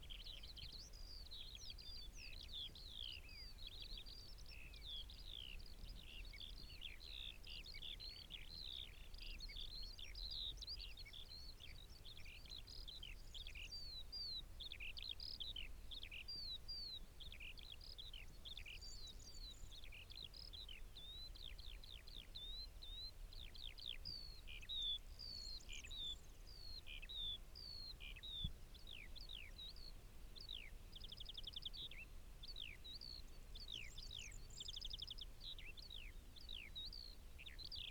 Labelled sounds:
Eurasian Skylark (Alauda arvensis)
- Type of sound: song